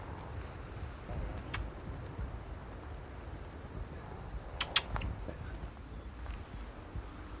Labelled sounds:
Ring Ouzel (Turdus torquatus)
- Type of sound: alarm call
- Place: De Cocksdorp, Texel, Noord-Holland, Netherlands
- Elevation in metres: 0
- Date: 2015-10-17 11:00